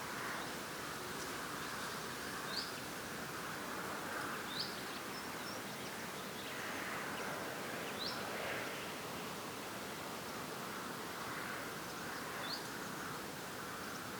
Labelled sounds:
Common Chiffchaff (Phylloscopus collybita)
- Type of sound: song